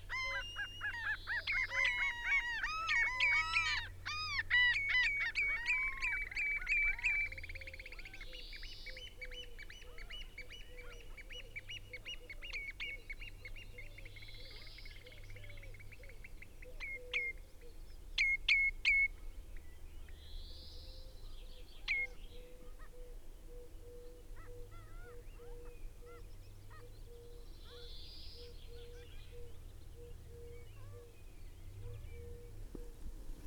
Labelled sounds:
Common Redshank (Tringa totanus)
- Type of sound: call